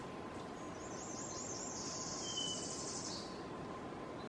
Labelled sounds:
Grey-mantled Wren (Odontorchilus branickii)
- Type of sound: song
- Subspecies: branickii
- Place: V/Campucana Mocoa, Putumayo, Colombia
- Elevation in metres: 1100
- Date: 2016-01-26 13:00